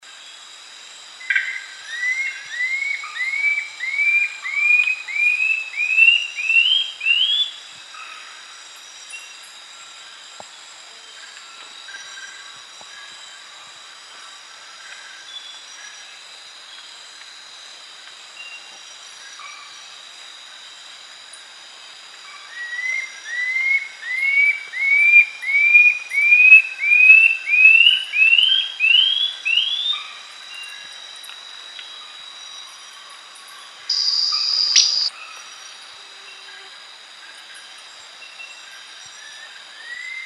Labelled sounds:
Common Scale-backed Antbird (Willisornis poecilinotus)
- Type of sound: call, song
- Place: Rio São Tomé, Parque Nacional do Juruena, Apiacás, Mato Grosso, Brazil
- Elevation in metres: 130
- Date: 2008-03-05 18:30
- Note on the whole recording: DCB 613-21